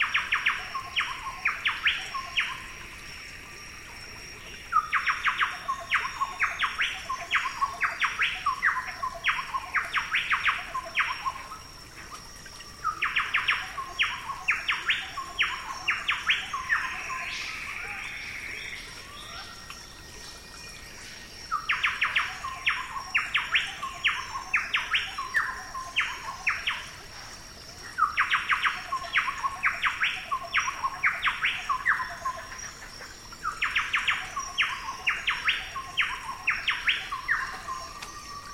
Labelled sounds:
Chowchilla (Orthonyx spaldingii)
- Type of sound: song